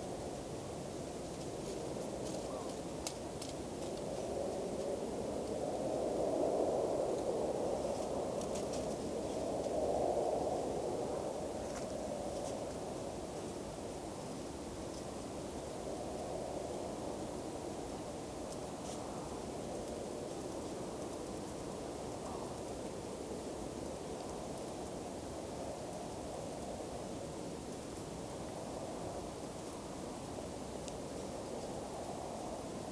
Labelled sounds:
Eurasian Bittern (Botaurus stellaris)
- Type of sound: nocturnal flight call